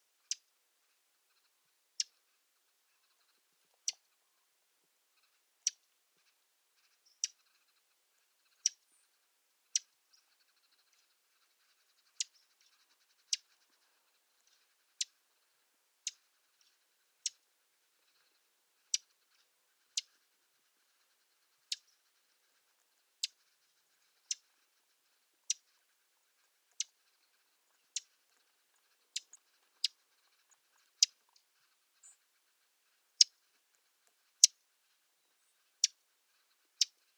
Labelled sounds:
Lincoln's Sparrow (Melospiza lincolnii)
- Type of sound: call